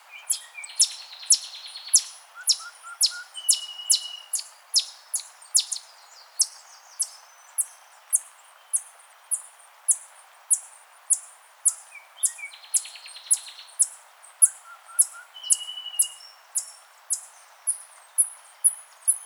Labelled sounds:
Common Bush Tanager (Chlorospingus flavopectus)
- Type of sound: song